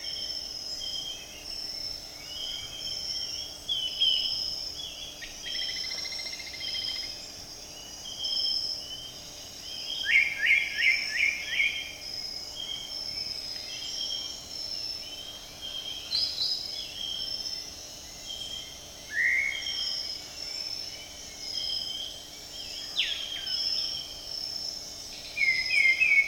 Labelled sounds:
Lawrence's Thrush (Turdus lawrencii)